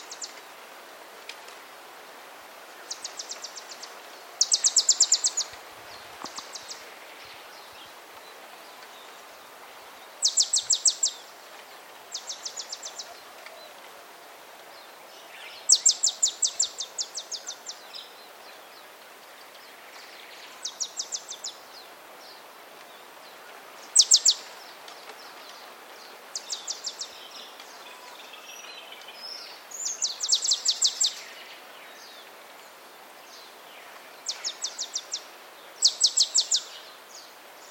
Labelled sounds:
Rote Myzomela (Myzomela irianawidodoae)
- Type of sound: song